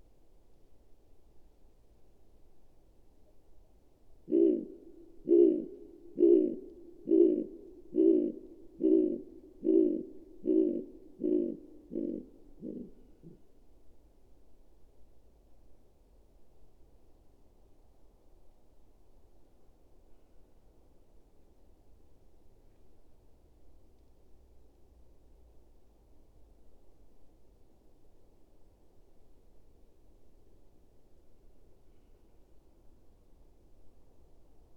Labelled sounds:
Great Grey Owl (Strix nebulosa)
- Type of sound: song